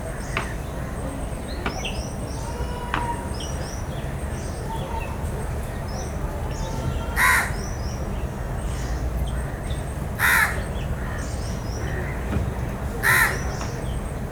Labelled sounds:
House Crow (Corvus splendens)
- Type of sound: call